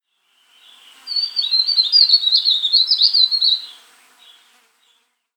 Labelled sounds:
Verditer Flycatcher (Eumyias thalassinus)
- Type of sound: song
- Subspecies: thalassinus
- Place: KM34.5 Ridge Fork, Doi Inthanon National Park, Thailand
- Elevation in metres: 1600
- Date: 2021-03-25 11:57